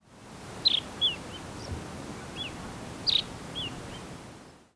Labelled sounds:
Curlew Sandpiper (Calidris ferruginea)
- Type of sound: call
- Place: Sapal da Aldeia Nova, Vila Real de Santo António, Faro, Portugal
- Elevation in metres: 0
- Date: 2022-08-13 08:50